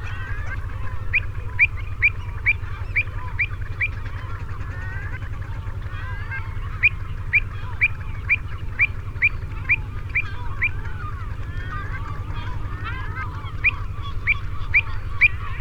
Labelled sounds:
Pied Avocet (Recurvirostra avosetta)